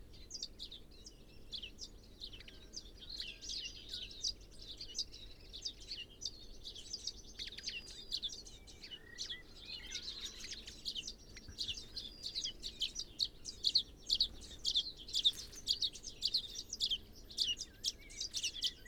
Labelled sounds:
Common Linnet (Linaria cannabina)
- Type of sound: call
- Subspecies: cannabina
- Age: adult
- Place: Ryedale District (near Weaverthorpe), North Yorkshire, England, United Kingdom
- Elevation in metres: 110
- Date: 2020-06-04 06:57
- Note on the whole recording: Linnet call ... dpa 4060s in parabolic to MixPre3 ... not edited ... background noise